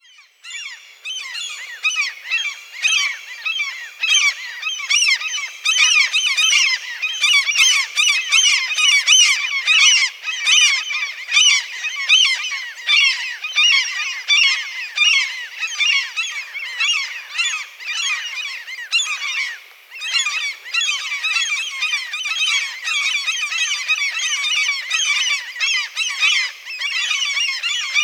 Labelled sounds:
Common Gull (Larus canus)
- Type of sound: flight call, song
- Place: Enonkoski kirkonkylä, Southern Savonia, Finland
- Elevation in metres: 80
- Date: 2017-06-12 05:45